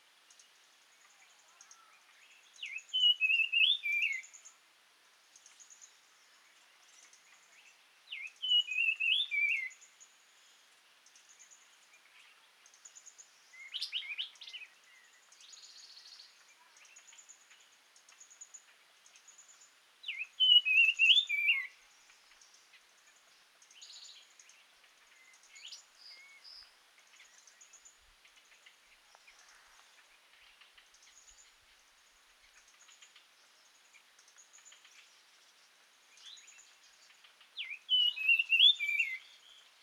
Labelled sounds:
Brown-cheeked Fulvetta (Alcippe poioicephala)